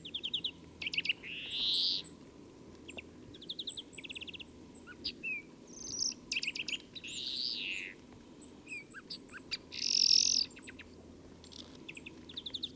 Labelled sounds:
European Greenfinch (Chloris chloris)
- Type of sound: song